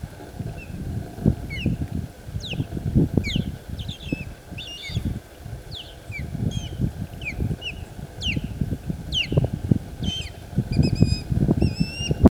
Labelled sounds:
Western Osprey (Pandion haliaetus)
- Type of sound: flight call
- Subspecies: carolinensis
- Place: Mazatlán, Mazatlán, Sinaloa, Mexico
- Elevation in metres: 0
- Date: 2016-11-25 11:00
- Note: La grabación fue tomada usando una cámara Canon 7D y luego pasada a mp3. La grabación corresponde a una pareja (adultos en muda) que ha sido seguida desde el 2014. Fue grabada mientras buscaban peces entre la zona costera y el manglar